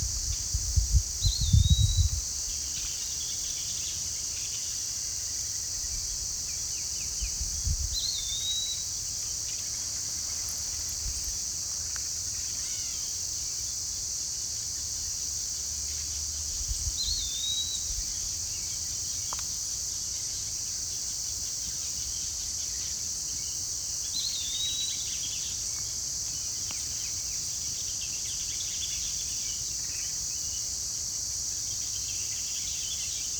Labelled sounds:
Eastern Wood Pewee (Contopus virens)
- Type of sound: song
- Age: adult
- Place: SE 70 Rd, Barton County, Kansas, United States
- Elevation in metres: 550
- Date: 2019-08-29 9:00